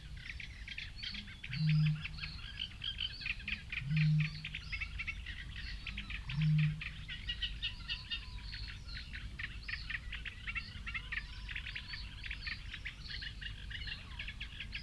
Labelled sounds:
Eurasian Bittern (Botaurus stellaris)
- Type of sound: song